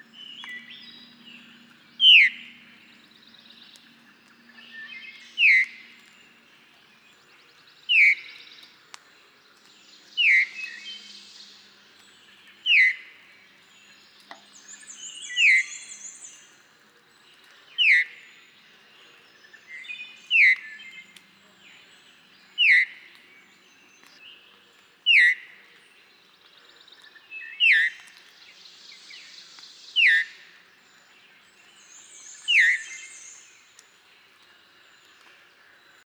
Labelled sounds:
Veery (Catharus fuscescens)
- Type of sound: call